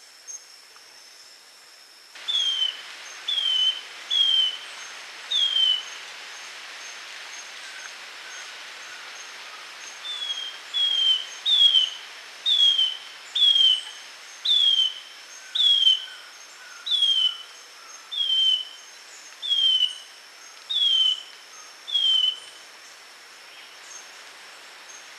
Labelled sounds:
Alagoas Antwren (Myrmotherula snowi)